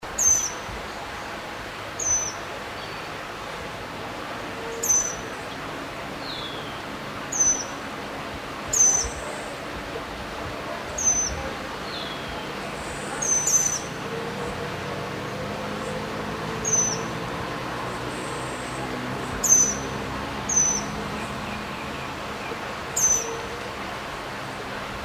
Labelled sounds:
Scrub Tanager (Stilpnia vitriolina)
- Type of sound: song
- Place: PNN Cueva de los Guácharos, Acevedo, Huila, Colombia
- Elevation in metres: 2000
- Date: 2013-11-02 11:30